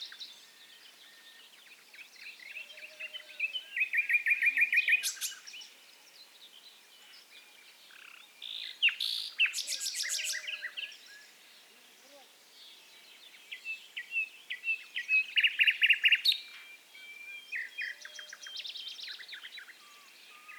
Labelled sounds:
Common Nightingale (Luscinia megarhynchos)
- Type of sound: song